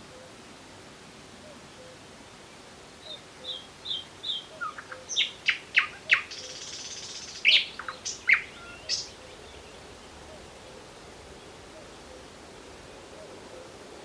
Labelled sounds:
Thrush Nightingale (Luscinia luscinia)
- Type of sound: song